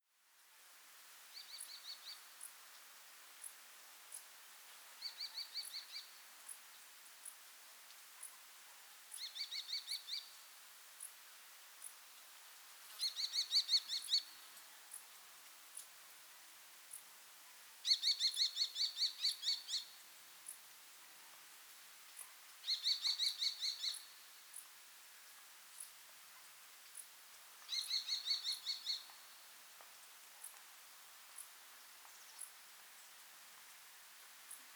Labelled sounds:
Common Kestrel (Falco tinnunculus)
- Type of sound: flight call
- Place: Gmina Limanowa (near Limanowa), limanowski, małopolskie, Poland
- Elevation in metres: 500
- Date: 2019-08-07 14:23
- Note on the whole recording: Mountain area, high pass filter 2800 Hz 12 dB, ZOOM H1n